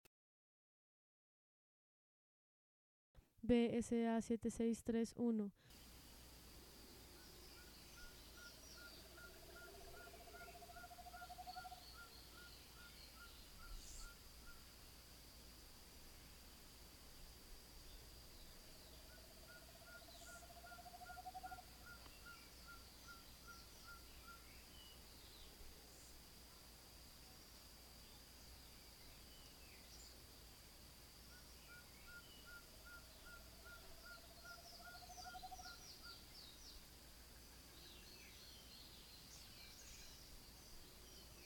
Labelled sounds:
Undulated Antpitta (Grallaria squamigera)
- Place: La Cristalina, Colombia
- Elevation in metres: 3100
- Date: 2002-02-21